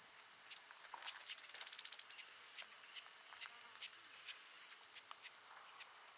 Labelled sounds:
Brown-headed Cowbird (Molothrus ater)
- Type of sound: call
- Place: Mesa, Maricopa County, Arizona, United States
- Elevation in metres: 600
- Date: 2015-05-09 08:29